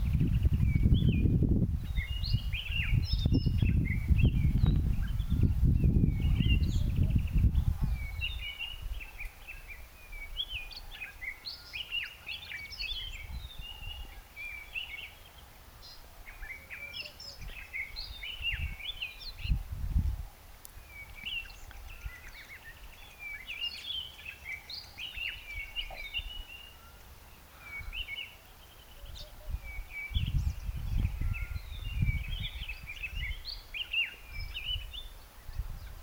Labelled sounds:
White-throated Robin-Chat (Cossypha humeralis)
- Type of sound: song
- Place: Roodeplaatdam NR, Pretoria, Gauteng, South Africa
- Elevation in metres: 1200
- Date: 2018-11-22 11:00